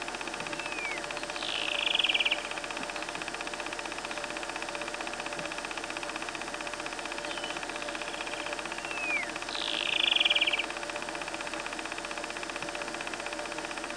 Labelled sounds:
African Rock Pipit (Anthus crenatus)
- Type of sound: call, song
- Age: adult
- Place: Tierhoek, Aliwal North, Eastern Cape, South Africa
- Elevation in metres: 1700
- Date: 2006-04-27 09:30